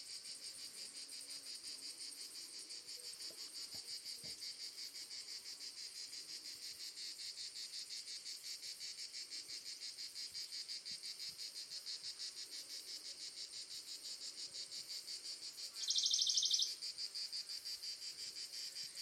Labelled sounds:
Western Bonelli's Warbler (Phylloscopus bonelli)
- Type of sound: song